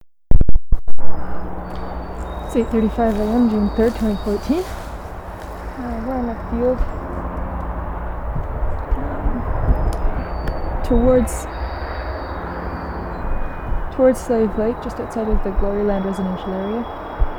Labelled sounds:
White-throated Sparrow (Zonotrichia albicollis)
- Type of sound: song
- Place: Slave Lake, Canada
- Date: 2016-06-03 08:35
- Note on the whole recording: Song type: Bilingual. Stroph Type: Doublet